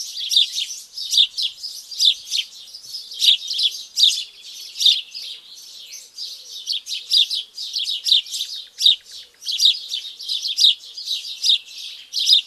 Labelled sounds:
House Sparrow (Passer domesticus)